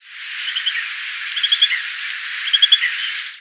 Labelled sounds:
Black Rail (Laterallus jamaicensis)
- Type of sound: song
- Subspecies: salinasi
- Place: Tranque La Cadellada, Batuco, Región Metropolitana, Chile
- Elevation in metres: 500
- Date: 2017-07-16 19:00